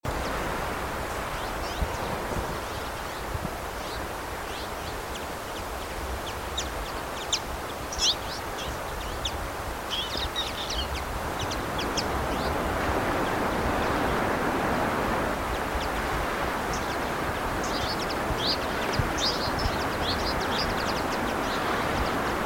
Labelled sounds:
Twite (Linaria flavirostris)
- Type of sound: call
- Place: Gedser, Kroghage, Denmark
- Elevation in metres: 3
- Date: 2017-11-05 07:32